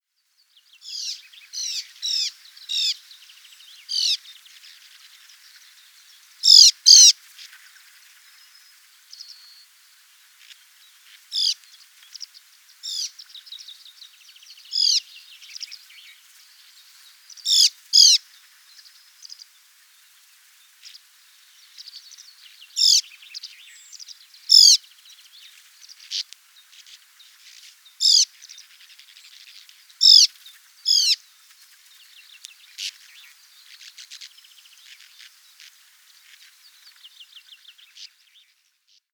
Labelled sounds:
Sand Martin (Riparia riparia)
- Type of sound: alarm call, flight call, song
- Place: Levanger, Nord-Trøndelag, Norway
- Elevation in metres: 100
- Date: 2015-07-06 06:00